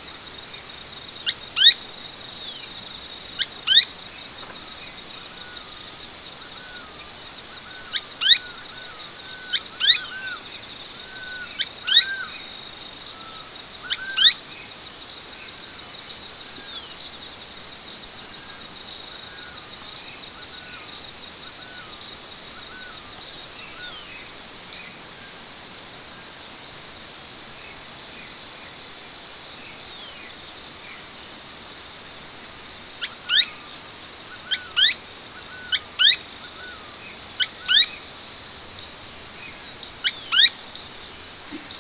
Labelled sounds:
Azara's Spinetail (Synallaxis azarae)
- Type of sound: song